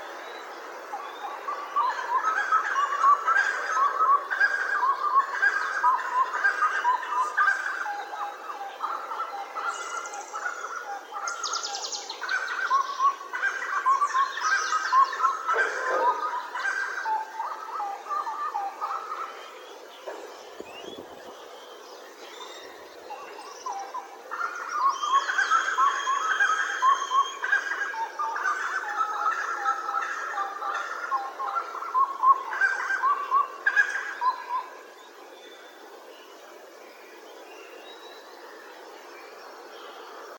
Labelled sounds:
Grey-cowled Wood Rail (Aramides cajaneus)
- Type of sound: song